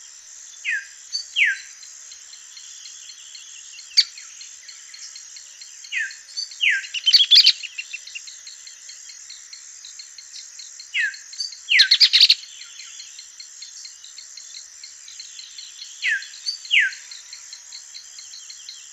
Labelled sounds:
Mouse-colored Tyrannulet (Phaeomyias murina)
- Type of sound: song